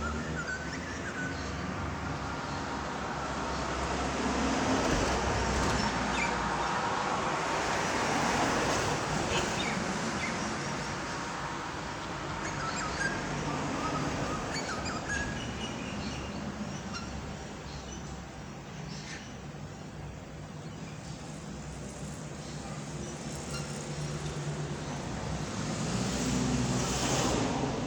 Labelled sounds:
Grey Butcherbird (Cracticus torquatus)